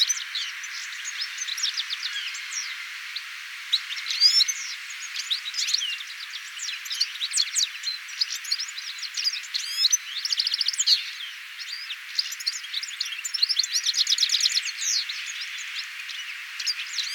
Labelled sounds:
European Goldfinch (Carduelis carduelis)
- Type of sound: song